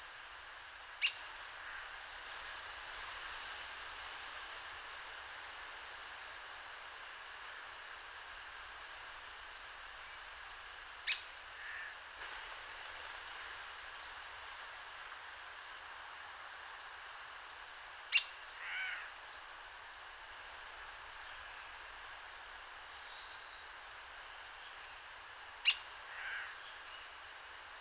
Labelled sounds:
Squirrel Cuckoo (Piaya cayana)
- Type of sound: call
- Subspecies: mexicana
- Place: Ventanilla, Mazunte, Santa María Tonameca, Oaxaca, Mexico
- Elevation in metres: 60
- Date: 2021-01-10 07:30